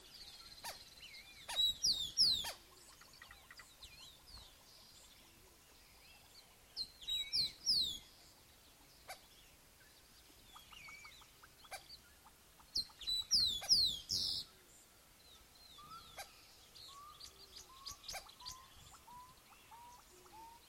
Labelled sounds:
White-throated Tapaculo (Scelorchilus albicollis)
- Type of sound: song
- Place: Sector Granizo, P. N. La Campana, Chile
- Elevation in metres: 490
- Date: 2011-11-06 6:06
- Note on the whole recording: After playback. Distance to mic. 8m, seen 1m above ground in shrub